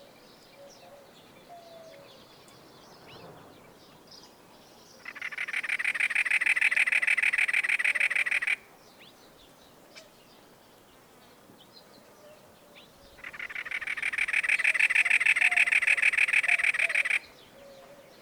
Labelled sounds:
Cactus Wren (Campylorhynchus brunneicapillus)
- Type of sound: song